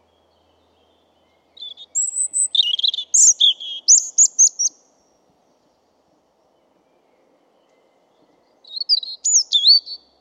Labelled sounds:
European Robin (Erithacus rubecula)
- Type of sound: song